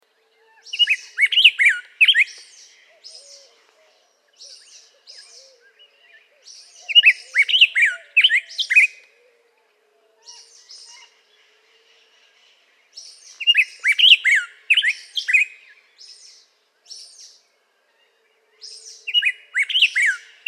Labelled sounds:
Yellow Grosbeak (Pheucticus chrysopeplus)
- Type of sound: song
- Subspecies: dilutus
- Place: Cañón Cieneguilla, Alamos, Sonora, MX, Mexico
- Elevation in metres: 400
- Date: 2019-07-25 07:53
- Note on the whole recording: one-year-old male singing from inside the canopy of tall TDF; includes an unusual Cardinal-like finish to a song after 0:43